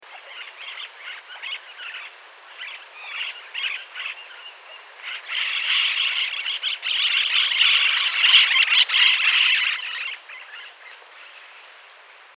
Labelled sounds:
Slender-billed Parakeet (Enicognathus leptorhynchus)
- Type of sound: call
- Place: Lago Huillinco, X Region, Chile
- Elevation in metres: 40
- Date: 2010-02-07 11:00